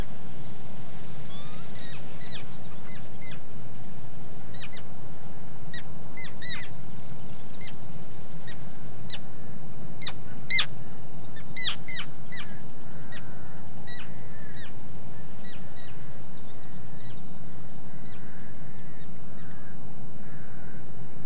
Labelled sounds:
Common Tern (Sterna hirundo)
- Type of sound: flight call
- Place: Carne, Wexford, County Wexford, Ireland
- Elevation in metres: 0
- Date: 2022-07-19 07:30